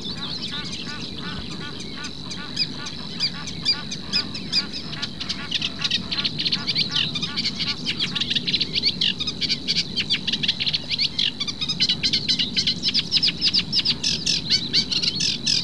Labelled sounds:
Eurasian Reed Warbler (Acrocephalus scirpaceus)
- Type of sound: song